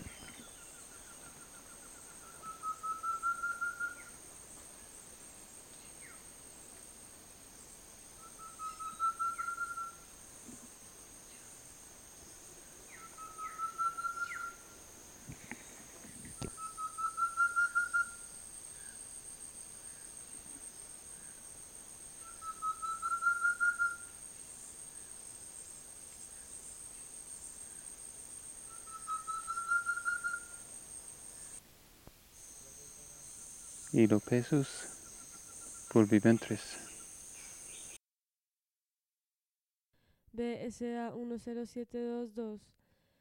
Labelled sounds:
Thicket Antpitta (Hylopezus dives)